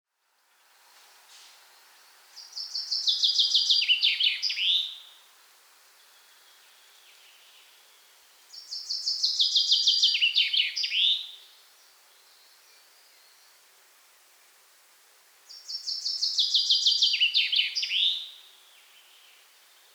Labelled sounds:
Common Chaffinch (Fringilla coelebs)
- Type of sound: song
- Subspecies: coelebs
- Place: Oskemen, Ulbinskiy Valley, Kazakhstan
- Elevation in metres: 367
- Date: 2013-06-27 09:00